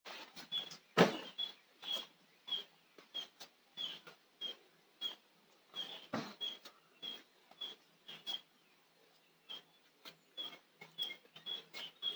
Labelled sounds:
Yellow-rumped Flycatcher (Ficedula zanthopygia)
- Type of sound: call
- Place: Shanghai, Shanghai, China
- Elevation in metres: 0
- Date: 2021-05-19 07:57